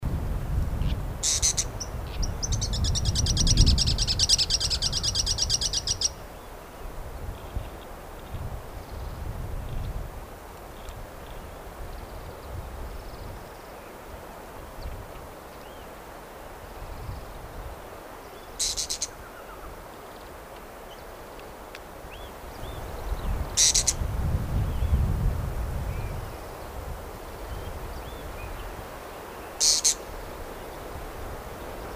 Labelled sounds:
Plain-mantled Tit-Spinetail (Leptasthenura aegithaloides)
- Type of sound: call, song
- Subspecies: aegithaloides
- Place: Reserva Nacional Altos de Lircay, VII Region., Chile
- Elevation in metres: 1700
- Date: 2008-11-01 15:00